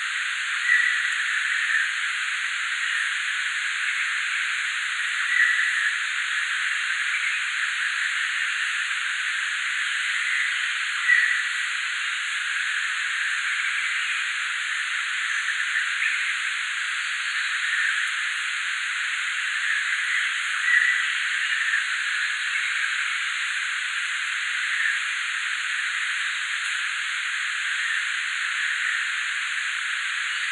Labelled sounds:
Green-headed Oriole (Oriolus chlorocephalus)
- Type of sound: call